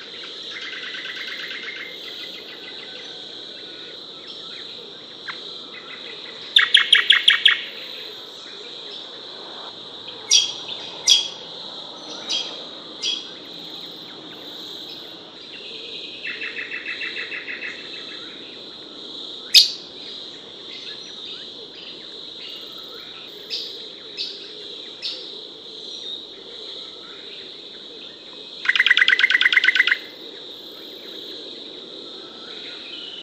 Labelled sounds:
Grey-eared Honeyeater (Lichmera incana)
- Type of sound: song